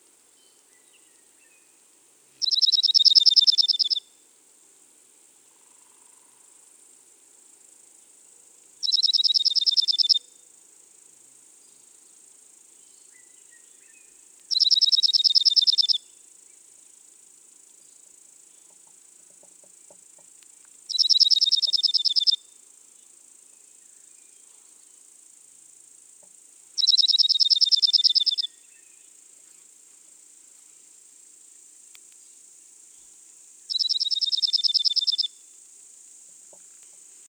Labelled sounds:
Dark-eyed Junco (Junco hyemalis)
- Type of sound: song